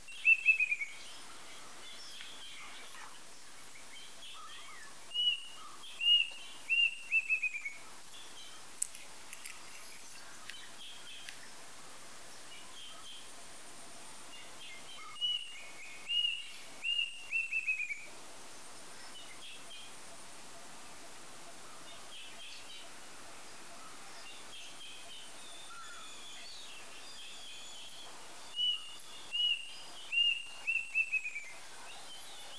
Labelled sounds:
Plaintive Cuckoo (Cacomantis merulinus)
- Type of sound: song
- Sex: male
- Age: adult
- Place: Bang Kachao, Phra Pradaeng District, Samut Prakan, Thailand
- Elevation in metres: 0
- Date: 2024-01-13 16:00